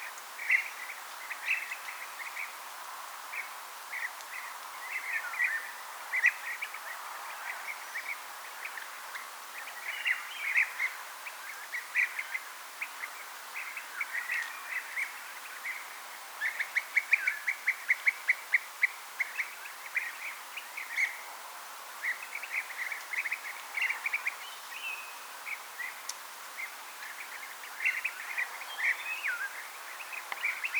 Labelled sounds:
European Bee-eater (Merops apiaster)
- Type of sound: call